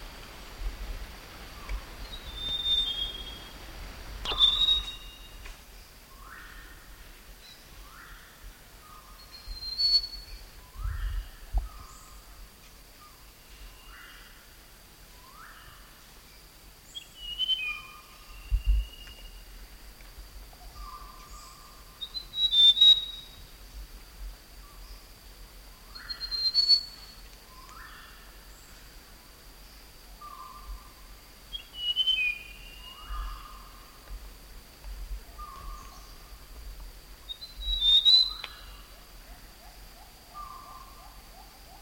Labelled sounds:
Mountain Tailorbird (Phyllergates cucullatus)
- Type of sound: song